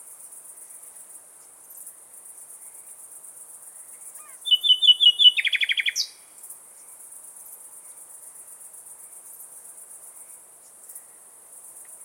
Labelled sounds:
Common Nightingale (Luscinia megarhynchos)
- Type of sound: song